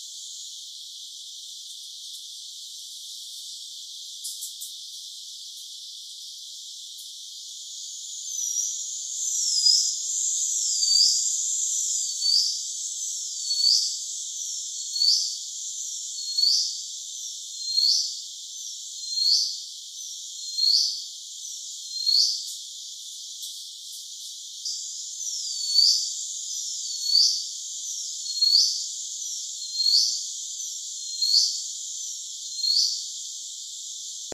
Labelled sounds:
Brazilian Laniisoma (Laniisoma elegans)
- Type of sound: song